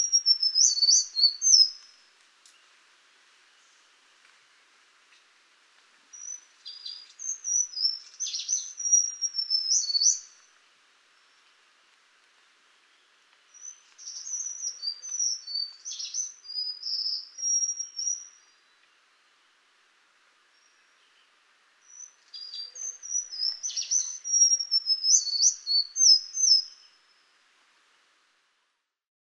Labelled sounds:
White-gorgeted Flycatcher (Anthipes monileger)
- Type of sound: song